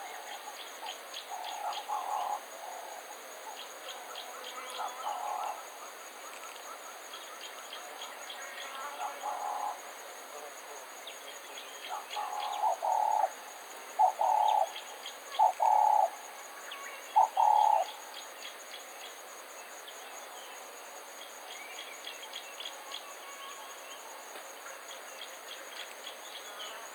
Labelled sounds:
Ring-necked Dove (Streptopelia capicola)
- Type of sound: song